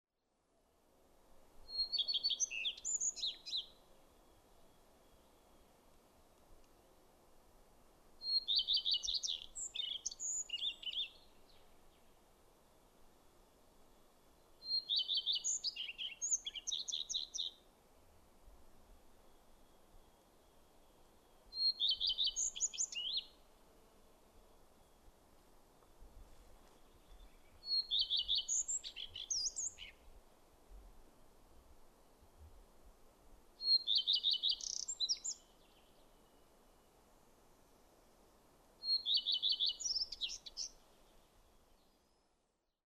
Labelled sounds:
Common Redstart (Phoenicurus phoenicurus)
- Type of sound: song
- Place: Dojlidy Ponds, Białystok, Podlaskie Voivodeship, Poland
- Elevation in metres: 140
- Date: 2016-05-06 10:00